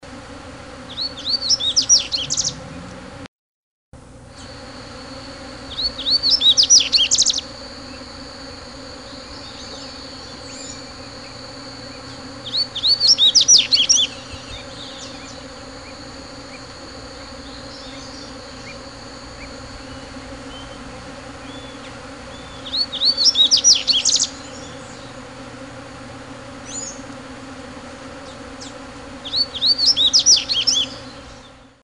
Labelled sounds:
Double-collared Seedeater (Sporophila caerulescens)
- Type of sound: song
- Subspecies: caerulescens
- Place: Reserva Biológica de Sooretama, ES, Brazil
- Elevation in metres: 60
- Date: 1998-10-30 09:00
- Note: Edge of lowland humid forest. Male in flowering tree with many bees. Two cuts, natural and after playback